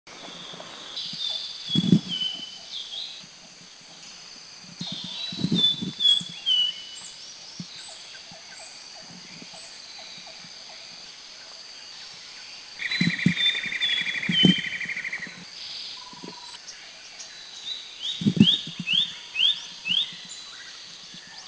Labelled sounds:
Lesser Cuckooshrike (Lalage fimbriata)
- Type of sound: song
- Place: Trail to Krung Ching Waterfall, Khao Luang National Park, Thailand
- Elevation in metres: 300
- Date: 2009-12-28 07:30